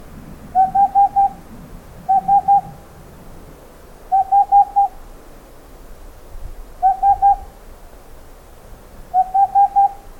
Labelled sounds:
Boreal Owl (Aegolius funereus)
- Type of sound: song
- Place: Rüschegg, Schwarzenburg, Bern, Switzerland
- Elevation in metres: 1600
- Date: 2019-03-29 20:30